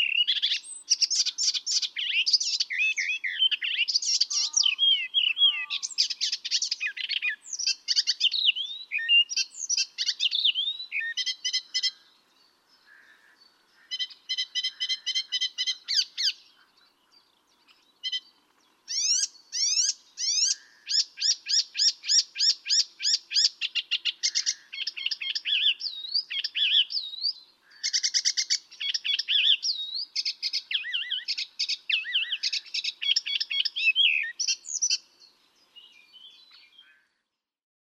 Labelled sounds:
Icterine Warbler (Hippolais icterina)
- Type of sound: song